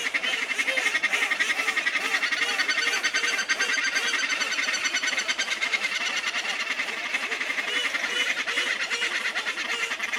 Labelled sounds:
Westland Petrel (Procellaria westlandica)